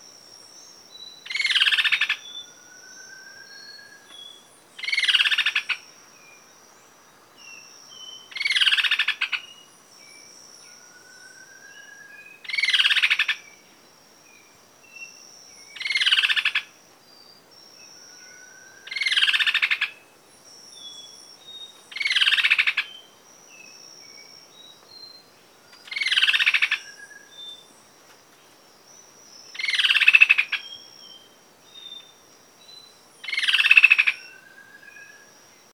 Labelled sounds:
Buff-throated Foliage-gleaner (Automolus ochrolaemus)
- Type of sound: song